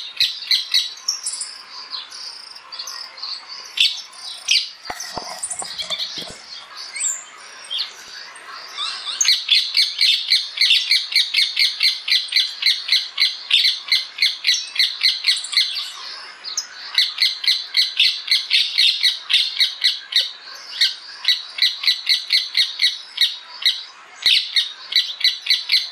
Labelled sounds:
Rufous Hornero (Furnarius rufus)
- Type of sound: alarm call